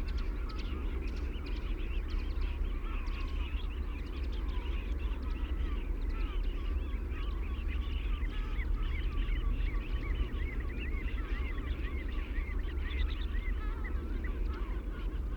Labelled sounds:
Black-headed Gull (Chroicocephalus ridibundus)